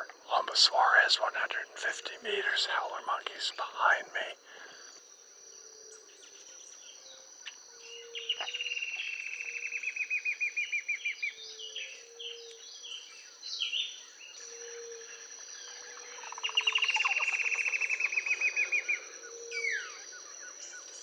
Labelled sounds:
Straight-billed Woodcreeper (Dendroplex picus)
- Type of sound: song